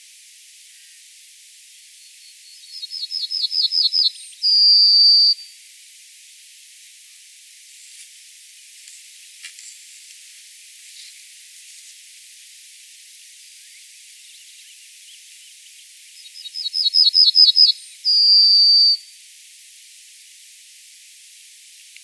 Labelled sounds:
Pine Bunting (Emberiza leucocephalos)
- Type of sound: song